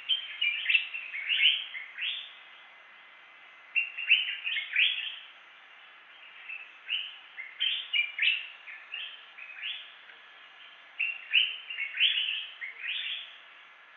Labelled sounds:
Common Bulbul (Pycnonotus barbatus)
- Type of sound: song